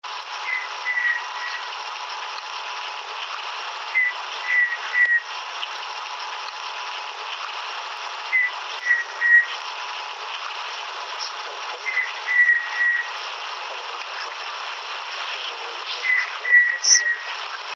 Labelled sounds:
Yellow-breasted Antpitta (Grallaria flavotincta)
- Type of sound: song
- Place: Paz de las Aves, Pichincha, Ecuador
- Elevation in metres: 1600
- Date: 2007-01-12
- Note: One of the habituated birds coming to get meal worms